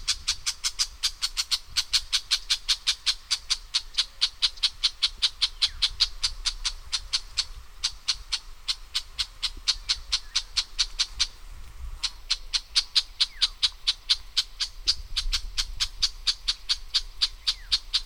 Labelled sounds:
Red-backed Shrike (Lanius collurio)
- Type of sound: alarm call